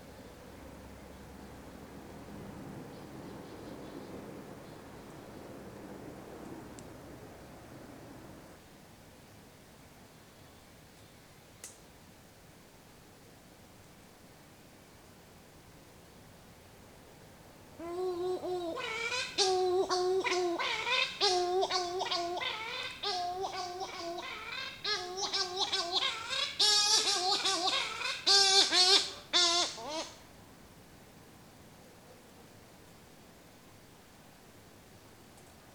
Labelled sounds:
Cory's Shearwater (Calonectris borealis)
- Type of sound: song